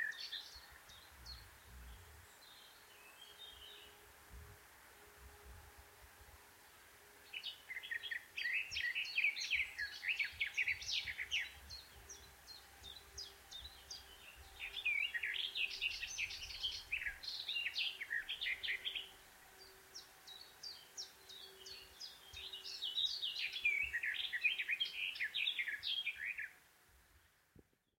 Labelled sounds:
Garden Warbler (Sylvia borin)
- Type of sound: song